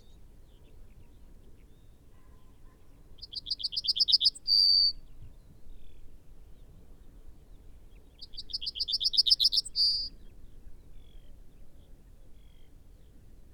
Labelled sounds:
Yellowhammer (Emberiza citrinella)
- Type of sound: song